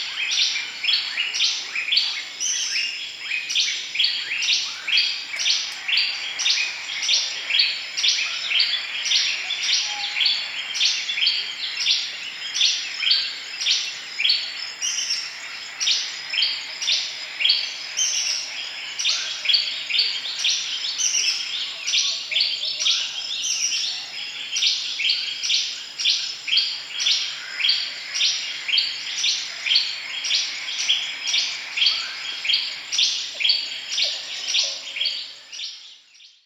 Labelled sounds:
Dusky Myzomela (Myzomela obscura)
- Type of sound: song